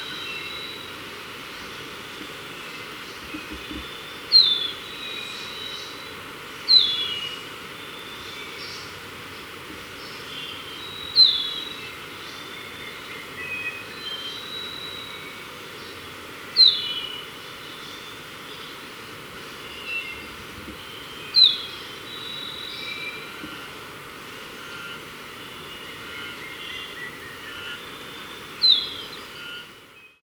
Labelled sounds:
Golden-faced Tyrannulet (Zimmerius chrysops)
- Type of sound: dawn song